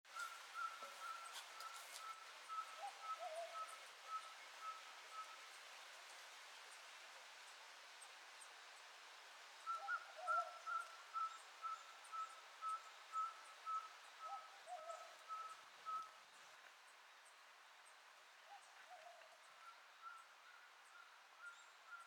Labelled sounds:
Subtropical Pygmy Owl (Glaucidium parkeri)
- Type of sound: song
- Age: adult
- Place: below Sadiri Lodge, Bolivia
- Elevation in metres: 700
- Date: 2023-11-04 07:09
- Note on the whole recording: not seen; giving long songs, longer than the natural 3-note that we heard most often; from this and later experiences, it appears that when they are disturbed by playback they may give long, steady series like these (and then may gradually return to normal song); interval shortened at 2:20, sounds like perhaps its mate does a couple of 3-note songs; shortened at 3:05, 4:41; 5:05 (gain decreased at 5:09 because I briefly tracked the Pyrrhura, instead of staying on the pygmy-owl)